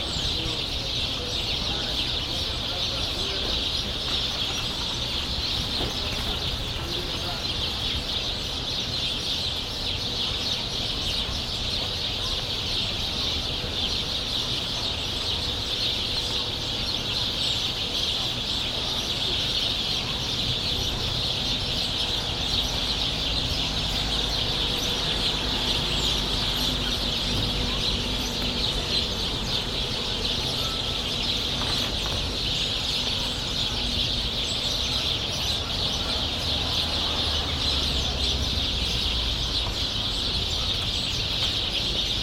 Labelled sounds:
House Sparrow (Passer domesticus)
- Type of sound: call